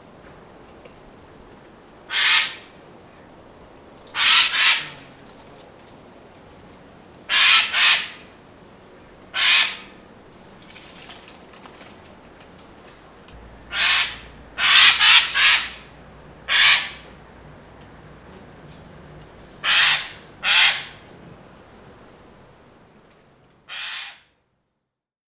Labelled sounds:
Eurasian Jay (Garrulus glandarius)